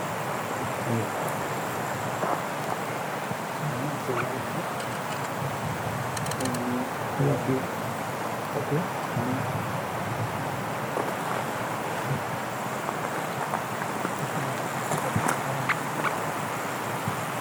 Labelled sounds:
Palkachupa Cotinga (Phibalura boliviana)
- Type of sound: call